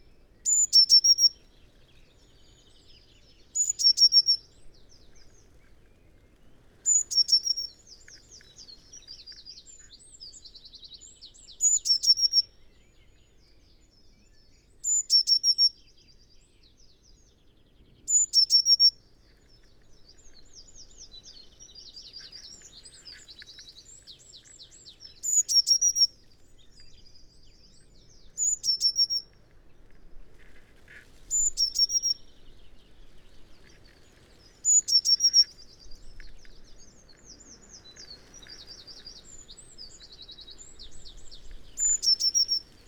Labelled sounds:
Eurasian Blue Tit (Cyanistes caeruleus)
- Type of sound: call